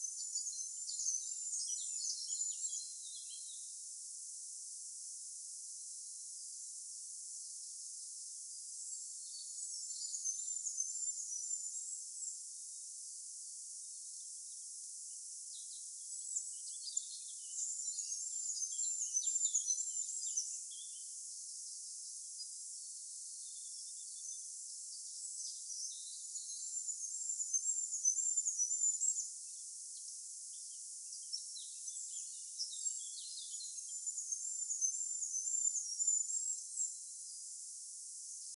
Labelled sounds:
Goldcrest (Regulus regulus)
- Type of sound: song